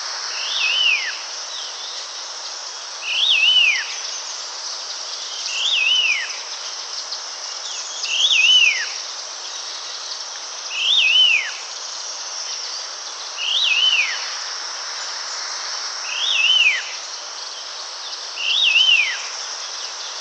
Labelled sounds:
Scaly Laughingthrush (Trochalopteron subunicolor)
- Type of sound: song